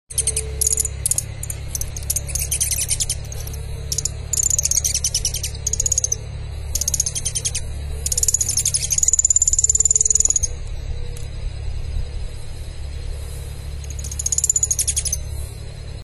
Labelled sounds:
White-barred Piculet (Picumnus cirratus)
- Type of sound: song
- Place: Salto, Uruguay
- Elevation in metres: 40
- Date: 2015-05-08 09:30